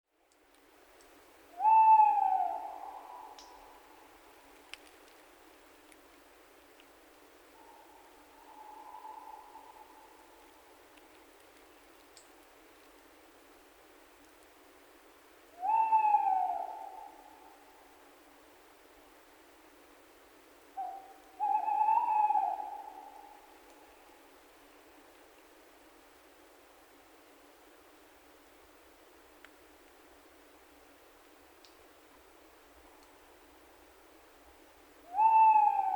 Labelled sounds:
Tawny Owl (Strix aluco)
- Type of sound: call, song
- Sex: male
- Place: Gmina Lipowiec Kościelny (near Lewiczyn), Mława County, Masovian Voivodeship, Poland
- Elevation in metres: 170
- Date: 2014-04-22 21:00
- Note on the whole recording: The meeting of two males on the border territories. Habitat: old mixed forest